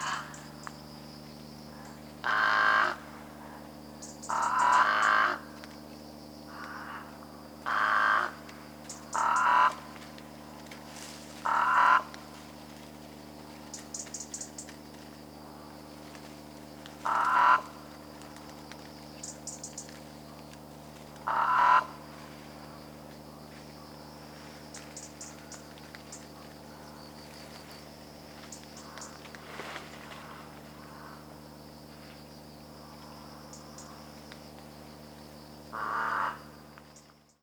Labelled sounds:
Brown-necked Raven (Corvus ruficollis)
- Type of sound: call